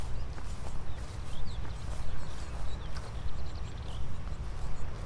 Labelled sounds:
Sardinian Warbler (Curruca melanocephala)
- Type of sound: call
- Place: Tarragonès (near Vilaseca), Tarragona, Cataluña, Spain
- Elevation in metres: 20
- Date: 2020-06-15 08:30